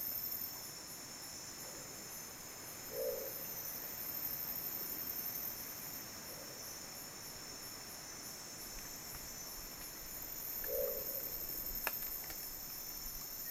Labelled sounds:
Crested Owl (Lophostrix cristata)
- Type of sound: song